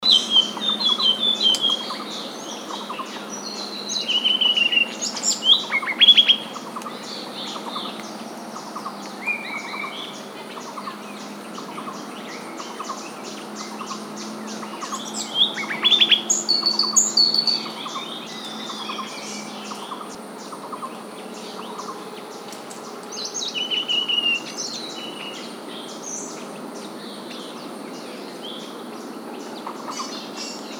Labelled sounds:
Hainan Blue Flycatcher (Cyornis hainanus)
- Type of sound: song
- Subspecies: klossi
- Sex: male
- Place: Deo Nui San Pass, Di Linh, Vietnam
- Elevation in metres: 1200
- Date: 2014-03-14 14:05
- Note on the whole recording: Same male as on XC175294